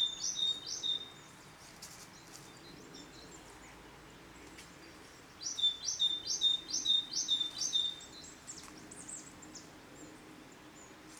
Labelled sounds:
Great Tit (Parus major)
- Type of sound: song